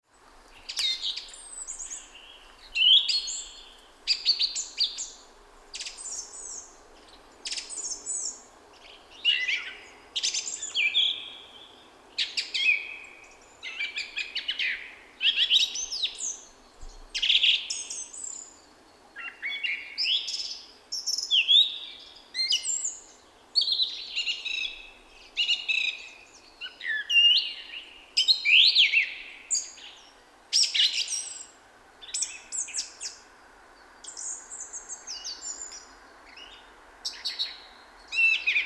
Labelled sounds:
Song Thrush (Turdus philomelos)
- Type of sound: song
- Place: Gmina Lipowiec Kościelny, mławski, mazowieckie, Poland
- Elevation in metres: 170
- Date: 2017-03-17 07:00